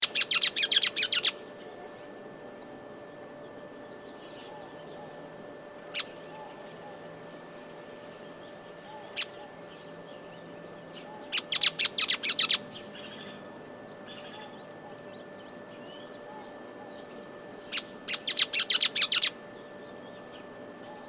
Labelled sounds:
Stripe-headed Sparrow (Peucaea ruficauda)
- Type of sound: song
- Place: Tepoztlán, Tepoztlán, Morelos, Mexico
- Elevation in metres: 1900
- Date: 2014-02-14 08:00
- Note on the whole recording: Singing about 3 meters off ground in dense shrubs